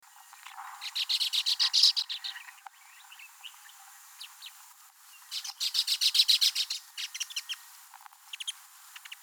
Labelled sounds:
Baya Weaver (Ploceus philippinus)
- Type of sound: call, song
- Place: Aldona, North Goa, Goa, India
- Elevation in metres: 0
- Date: 2012-09-20 17:32